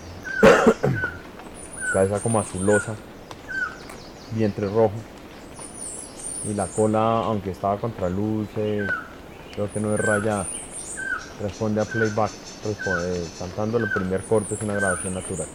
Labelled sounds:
Masked Trogon (Trogon personatus)